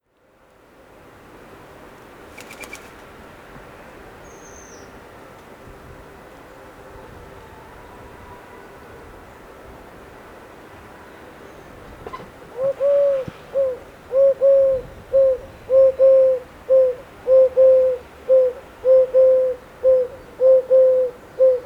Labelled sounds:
Eurasian Collared Dove (Streptopelia decaocto)
- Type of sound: song, wing flaps
- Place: Marseille, Bouches-du-Rhône, Provence-Alpes-Côte d'Azur, France
- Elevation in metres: 110
- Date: 2015-04-19 07:00
- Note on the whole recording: A male lands (00:02) on a pine tree and then sings. The wing flaps at 00:22 are from a pair of Wood Pigeons